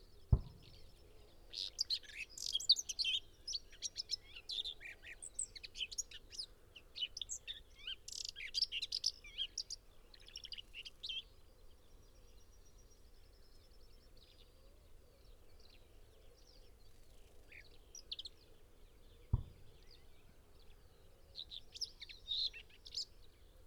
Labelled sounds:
Common Whitethroat (Curruca communis)
- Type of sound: song